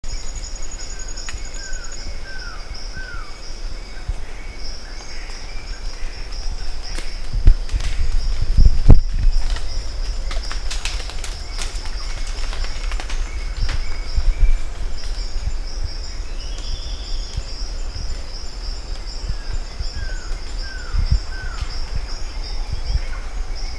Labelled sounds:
Black-throated Trogon (Trogon rufus)
- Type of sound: song
- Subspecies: amazonicus
- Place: Tucurui dam, left bank of the lake, Brazil
- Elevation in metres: 80
- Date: 2007-04-15 06:30
- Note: terra firme forest fragment